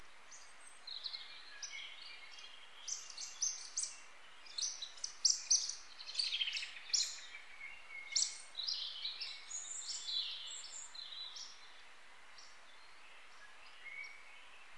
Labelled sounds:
Eurasian Woodcock (Scolopax rusticola)
- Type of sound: flight call
- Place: Bieszczady Mountains, Poland
- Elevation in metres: 850
- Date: 2020-04-19 5:40
- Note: at least 2 birds